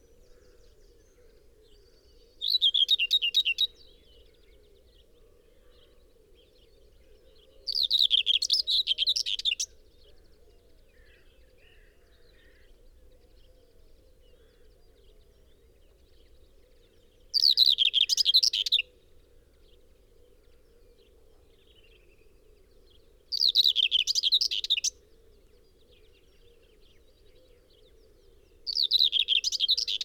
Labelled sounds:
Common Whitethroat (Curruca communis)